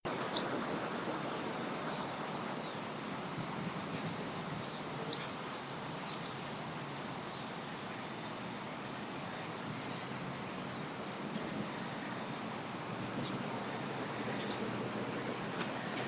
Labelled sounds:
Audubon's Warbler (Setophaga auduboni)
- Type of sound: call
- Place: Encinitas, San Diego County, California, United States
- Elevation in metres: 20
- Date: 2014-10-11 09:52
- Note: Aberrant call. In response to pishing, but had given same call unsolicited. Recorded with AudioMemos app on iPhone. Noise filtered and amplified using Audacity